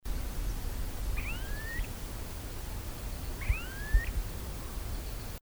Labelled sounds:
Smooth-billed Ani (Crotophaga ani)
- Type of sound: alarm call
- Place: Campo Avalos, Rio Mirinay-cerca Casco Cambai, Monte Caseros, Corrientes, Argentina
- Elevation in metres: 80
- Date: 2010-08-19